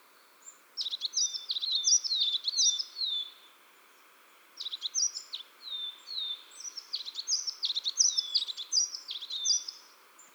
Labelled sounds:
European Crested Tit (Lophophanes cristatus)
- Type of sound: song